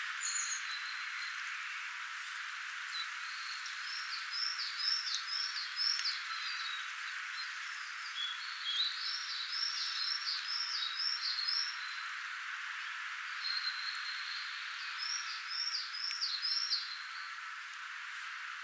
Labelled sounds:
Coal Tit (Periparus ater)